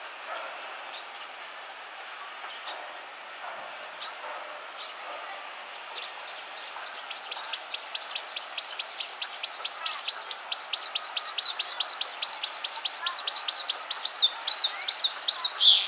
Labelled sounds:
Bluethroat (Luscinia svecica)
- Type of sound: song